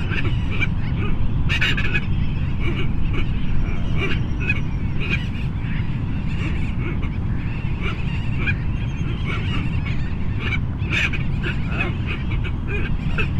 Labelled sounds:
Red-tailed Tropicbird (Phaethon rubricauda)
- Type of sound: call